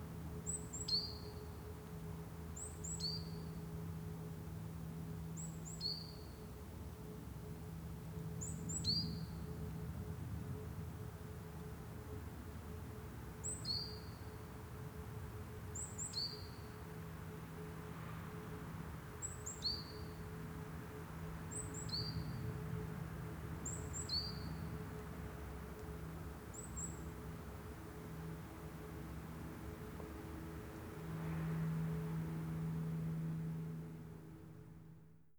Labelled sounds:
Great Tit (Parus major)
- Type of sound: call